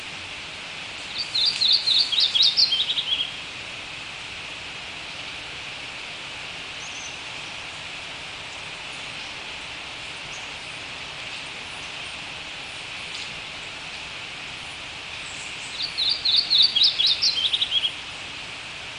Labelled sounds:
Southern Yellowthroat (Geothlypis velata)
- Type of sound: song
- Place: Vidal Ramos, Santa Catarina, Brazil
- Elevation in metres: 360
- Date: 2011-09-22 08:31